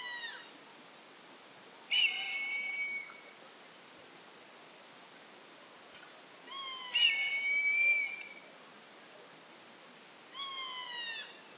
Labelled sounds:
Black-collared Hawk (Busarellus nigricollis)
- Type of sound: call